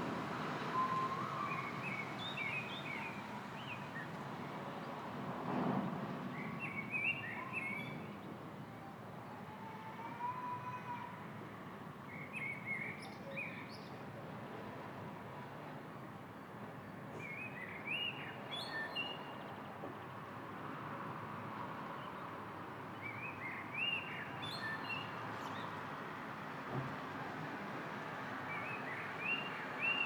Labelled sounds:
Common Blackbird (Turdus merula)
- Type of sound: song